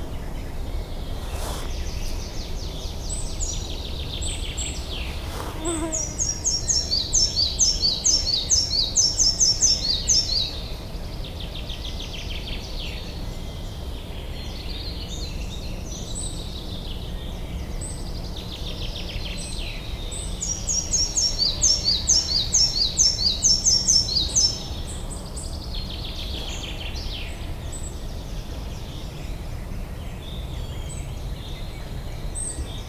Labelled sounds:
Red-breasted Flycatcher (Ficedula parva)
- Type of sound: song